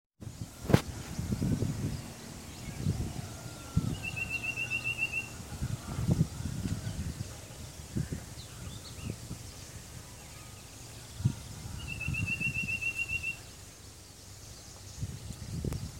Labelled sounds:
Common Iora (Aegithina tiphia)
- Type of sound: song
- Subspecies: tiphia
- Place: Sikanderpur Khurd, Lucknow, Uttar Pradesh, India
- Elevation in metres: 120
- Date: 2015-08-15 07:52